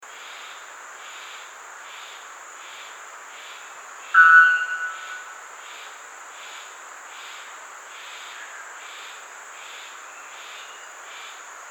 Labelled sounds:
White Bellbird (Procnias albus)
- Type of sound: song
- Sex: male
- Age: adult
- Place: Mucajaí, Roraima, Brazil
- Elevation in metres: 280
- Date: 2022-01-13 09:38